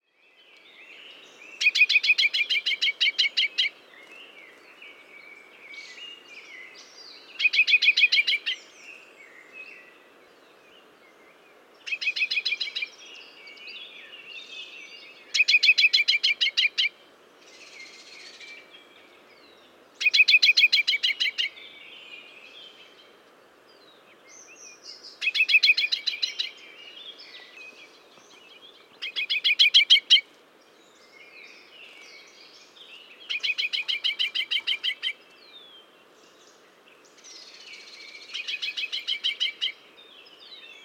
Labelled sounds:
Common Chaffinch (Fringilla coelebs)
- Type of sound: alarm call
- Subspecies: maderensis
- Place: São Roque do Faial (near Ribeiro Frio), Madeira, Portugal
- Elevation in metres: 850
- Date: 2022-07-10 06:30